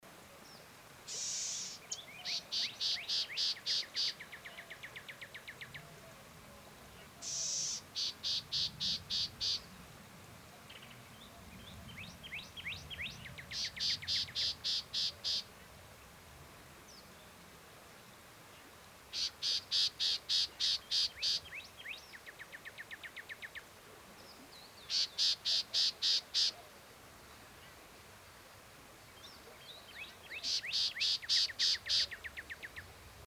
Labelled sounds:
Black-tailed Gnatcatcher (Polioptila melanura)
- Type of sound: call, song
- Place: Salt River - Coon Bluff Recreation Area, Maricopa County, Arizona, United States
- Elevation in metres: 400
- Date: 2014-06-23 18:32